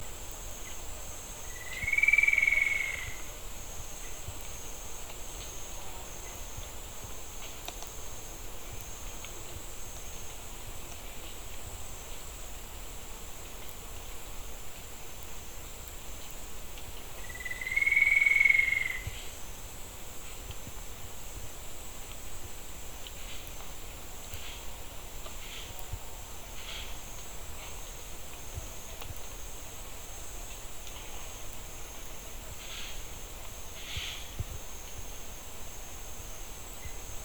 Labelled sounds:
Spot-backed Antwren (Herpsilochmus dorsimaculatus)